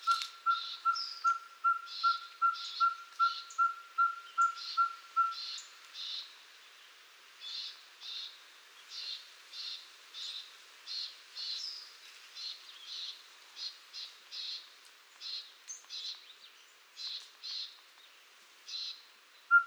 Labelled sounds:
Colima Pygmy Owl (Glaucidium palmarum)
- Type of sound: song